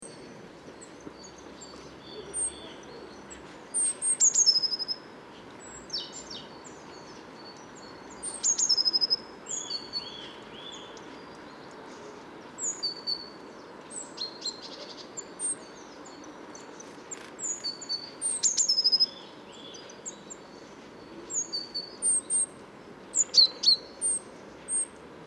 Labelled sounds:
Great Tit (Parus major)
- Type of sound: imitation, song
- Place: Munich (near München), Oberbayern, Bayern, Germany
- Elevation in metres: 500
- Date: 2014-02-22 13:00
- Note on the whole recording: great tit imitates the song of a blue tit